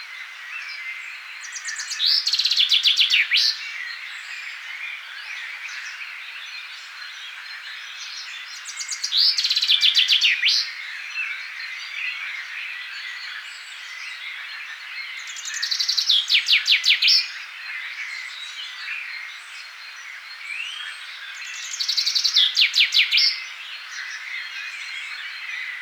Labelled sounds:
Common Chaffinch (Fringilla coelebs)
- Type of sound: song